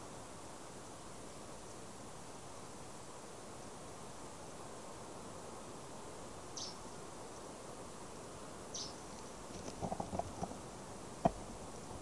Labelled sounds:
Cetti's Warbler (Cettia cetti)
- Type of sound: song